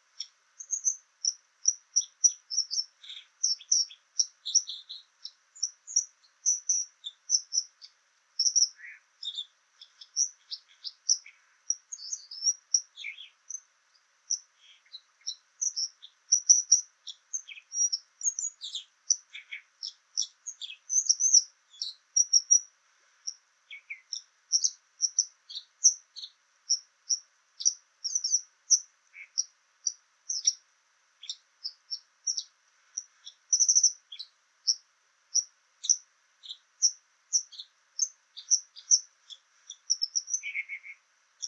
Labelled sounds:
White-throated Dipper (Cinclus cinclus)
- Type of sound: song